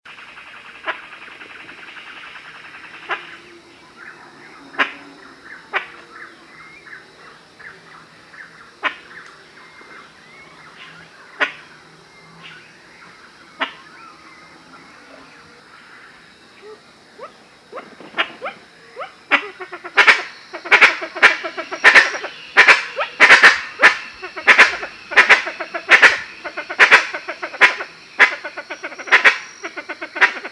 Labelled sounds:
Chaco Chachalaca (Ortalis canicollis)
- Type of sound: alarm call, call
- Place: Rio Pixaim, Poconé, Mato Grosso, Brazil
- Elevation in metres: 120
- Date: 2004-07-10 06:30
- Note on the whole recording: DCB 476-15